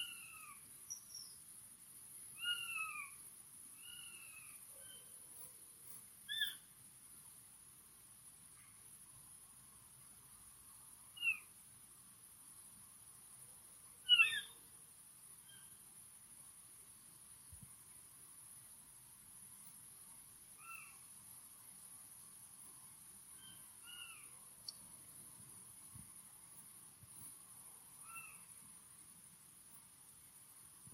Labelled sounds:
Eurasian Scops Owl (Otus scops)